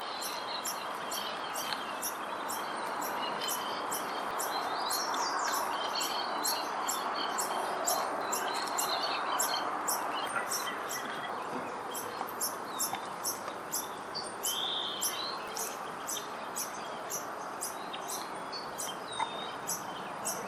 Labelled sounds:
Versicolored Emerald (Chrysuronia versicolor)
- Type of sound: call
- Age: adult
- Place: Parque Estadual Altamiro de Moura Pacheco, Goianápolis, Goiás, Brazil
- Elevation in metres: 800
- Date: 2022-08-06 7:02